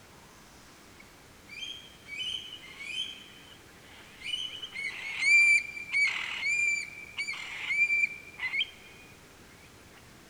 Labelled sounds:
Eurasian Stone-curlew (Burhinus oedicnemus)
- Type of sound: call, flight call, nocturnal flight call
- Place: Arrondissement de la Rochelle (near Saint-Xandre), Charente-Maritime, Nouvelle-Aquitaine, France
- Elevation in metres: 20
- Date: 2022-03-07 02:30